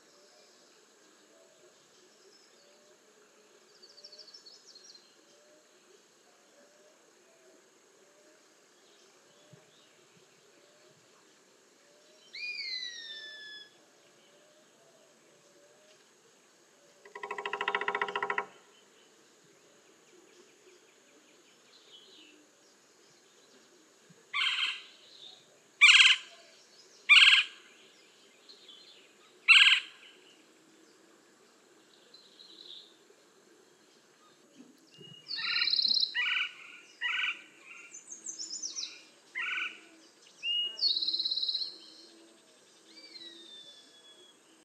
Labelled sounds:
Gila Woodpecker (Melanerpes uropygialis)